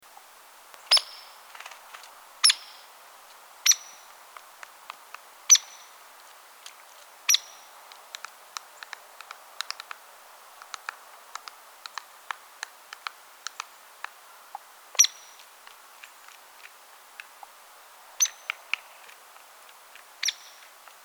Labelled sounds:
Hairy Woodpecker (Leuconotopicus villosus)
- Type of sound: call
- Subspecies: villosus
- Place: Cobb Lake area, Norvell Township, Jackson County, Michigan, United States
- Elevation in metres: 300
- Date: 2016-12-24 06:08
- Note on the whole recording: Same individual as XC409015. XC409016